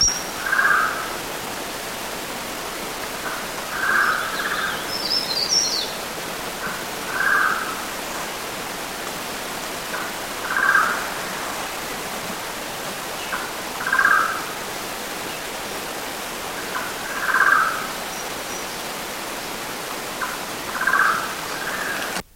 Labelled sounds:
Golden-naped Barbet (Psilopogon pulcherrimus)
- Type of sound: song